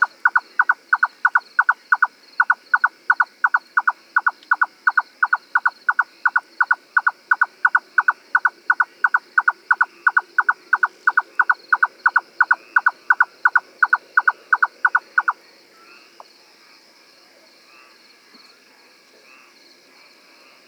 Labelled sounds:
Red-necked Nightjar (Caprimulgus ruficollis)
- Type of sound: song